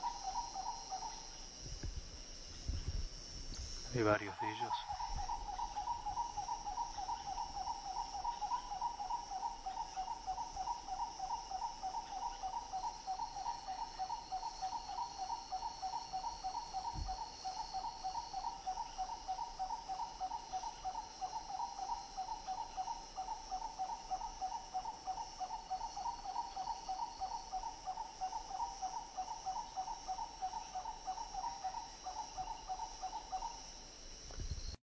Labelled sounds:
Spot-winged Wood Quail (Odontophorus capueira)
- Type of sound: call